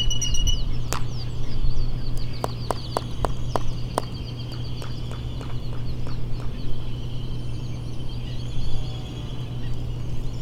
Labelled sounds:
Laysan Albatross (Phoebastria immutabilis)